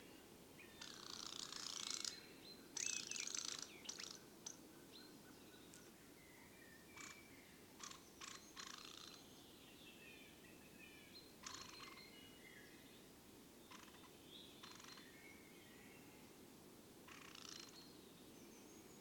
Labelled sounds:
Mistle Thrush (Turdus viscivorus)
- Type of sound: alarm call
- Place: Gemeinde Micheldorf (near Micheldorf), Sankt Veit an der Glan District, Carinthia, Austria
- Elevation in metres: 1200
- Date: 2022-04-18 08:30